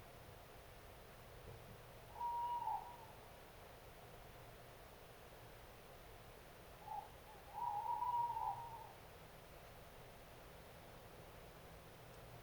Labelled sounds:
Tawny Owl (Strix aluco)